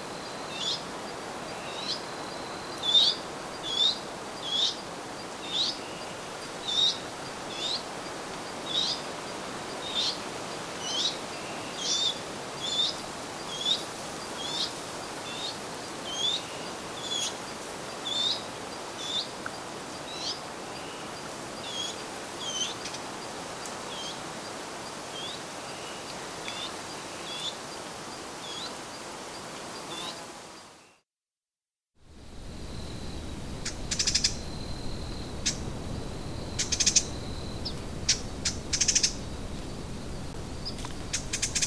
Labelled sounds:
Japanese Bush Warbler (Horornis diphone)
- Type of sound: alarm call, begging call
- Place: aku1402e, near southeast corner of Aku Unit, Pu'u Maka'ala NAR, Hawaii County, Hawaii, United States
- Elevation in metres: 1100
- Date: 2010-08-27 14:41